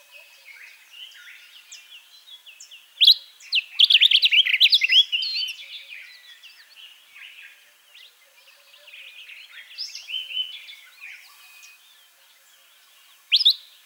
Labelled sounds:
Sombre Greenbul (Andropadus importunus)
- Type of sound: song